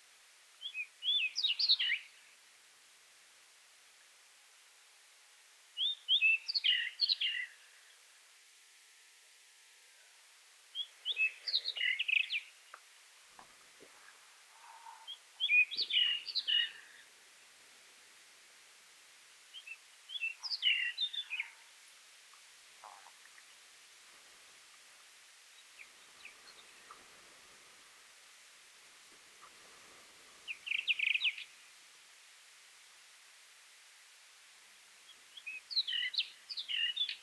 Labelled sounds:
White-crowned Wheatear (Oenanthe leucopyga)
- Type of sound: song